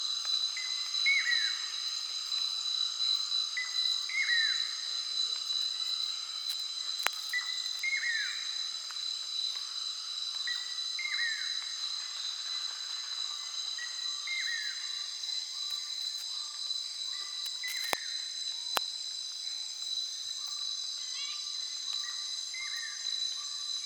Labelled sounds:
Malaysian Eared Nightjar (Lyncornis temminckii)
- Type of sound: song
- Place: Lenggor, Mersing District (near Kahang), Johor, Malaysia
- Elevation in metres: 60
- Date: 2023-07-23 06:44